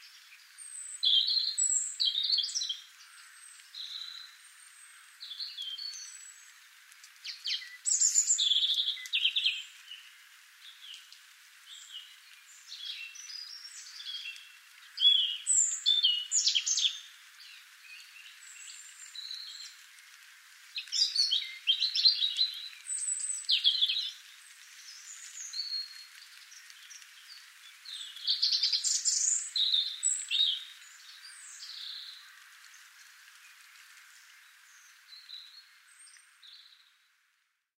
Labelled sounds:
European Robin (Erithacus rubecula)
- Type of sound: song